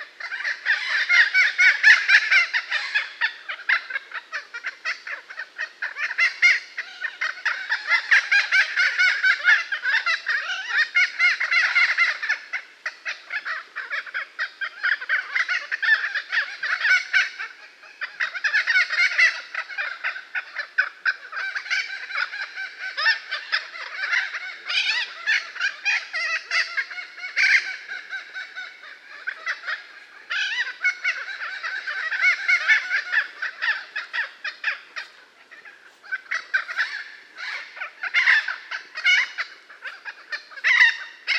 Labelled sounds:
Thick-billed Parrot (Rhynchopsitta pachyrhyncha)
- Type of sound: call